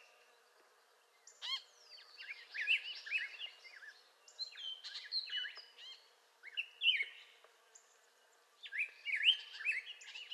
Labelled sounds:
Yellow Grosbeak (Pheucticus chrysopeplus)